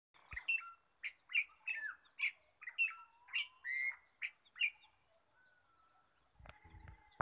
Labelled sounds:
Greater Blue-eared Starling (Lamprotornis chalybaeus)
- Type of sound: song
- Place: kwakilusu, oloitoktok, Kenya
- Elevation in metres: 1400
- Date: 2018-10-20 18:30